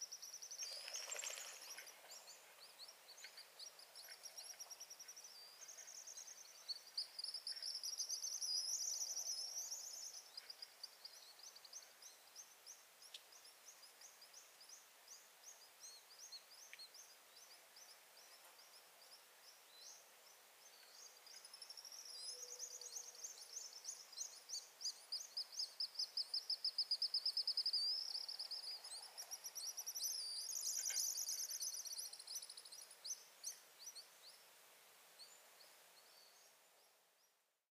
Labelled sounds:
Pigeon Guillemot (Cepphus columba)